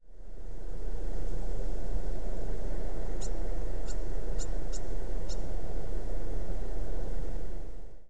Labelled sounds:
Common Starling (Sturnus vulgaris)
- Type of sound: nocturnal flight call
- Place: Landsort, Nynäshamn Municipality, Stockholms län, Sweden
- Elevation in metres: 10
- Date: 2021-10-31 01:30
- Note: Unusual species to record at night, a first nocturnal bird at the site